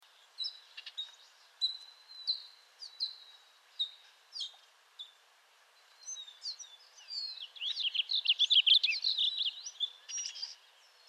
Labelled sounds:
Abert's Towhee (Melozone aberti)
- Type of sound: call, subsong
- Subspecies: aberti
- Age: juvenile
- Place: Portal, Arizona, United States
- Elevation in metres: 1400
- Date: 2020-07-26 05:37
- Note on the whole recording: two juveniles (fully fledged) had recently shown up in our yard, the first ever, presumably from the tiny colony a few kilometers away; not seen, interpreted as a bird starting to work on cadences like song (as subsong)